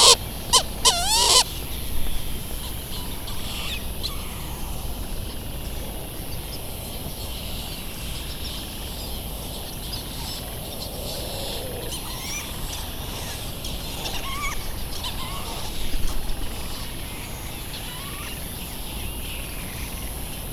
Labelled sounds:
Bonin Petrel (Pterodroma hypoleuca)